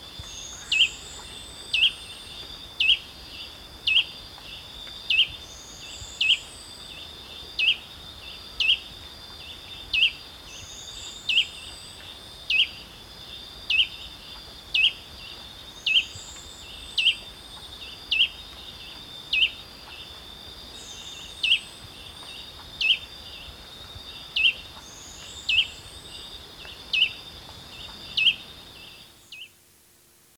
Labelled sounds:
Olive-chested Flycatcher (Myiophobus cryptoxanthus)
- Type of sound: dawn song